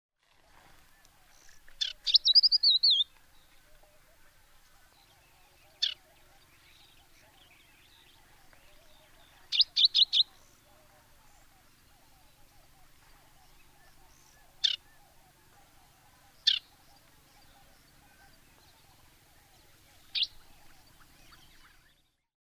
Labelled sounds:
Northern Crombec (Sylvietta brachyura)
- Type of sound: song
- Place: Bawku West, Upper East Region, Ghana
- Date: 2022-03-14 08:00